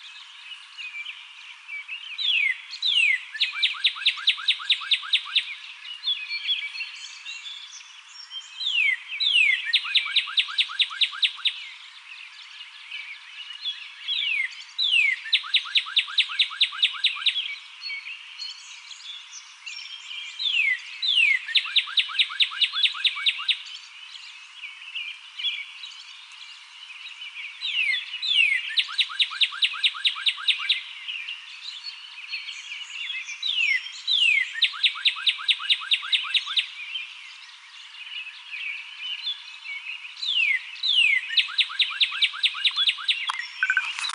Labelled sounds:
Northern Cardinal (Cardinalis cardinalis)
- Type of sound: dawn song